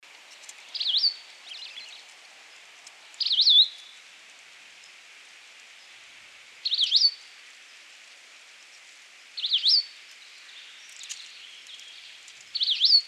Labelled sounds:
Protea Canary (Crithagra leucoptera)
- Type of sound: song
- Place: Kransvleipoort, Western Cape, South Africa
- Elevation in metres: 300
- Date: 2019-10-21 15:06